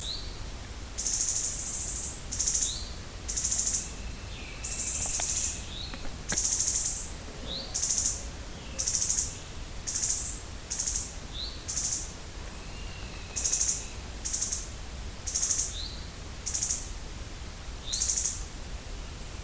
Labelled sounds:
Star-throated Antwren (Rhopias gularis)
- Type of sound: call
- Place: Siderópolis, Santa Catarina state, Brazil
- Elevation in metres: 180
- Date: 2014-08-08 14:00